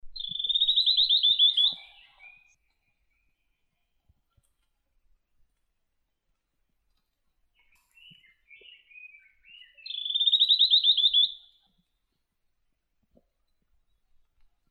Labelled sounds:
Pale-throated Wren-Babbler (Spelaeornis kinneari)
- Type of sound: song
- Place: JIUWANSHAN Nature reserve Liuzhou Shi, Guangxi Zhuangzuzizhiqu, China
- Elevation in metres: 1600
- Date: 2020-06-25 11:00